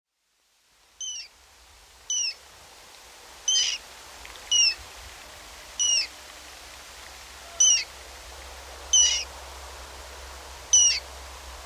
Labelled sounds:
Ochre-browed Thistletail (Asthenes coryi)
- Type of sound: song
- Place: Pico de Aguila, Merida, Venezuela
- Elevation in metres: 3950
- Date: 2006-11-06 7:00